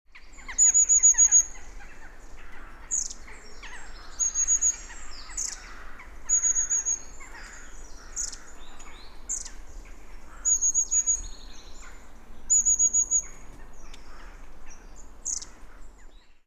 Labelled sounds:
Long-tailed Tit (Aegithalos caudatus)
- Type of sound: call
- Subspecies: rosaceus
- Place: Decoy Country Park, Newton Abbot, Devon, United Kingdom
- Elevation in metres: 31
- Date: 2011-11-12